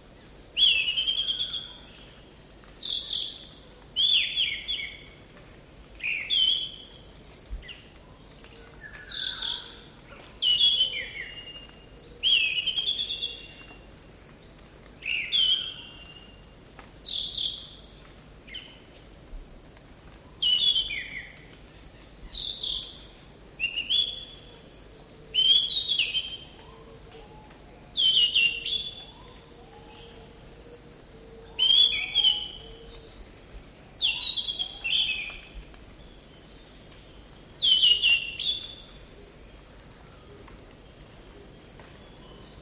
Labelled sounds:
Orange-sided Thrush (Geokichla peronii)
- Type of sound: song